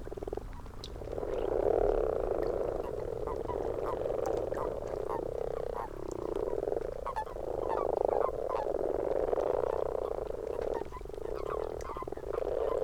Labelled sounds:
Common Frog (Rana temporaria)
- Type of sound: advertisement call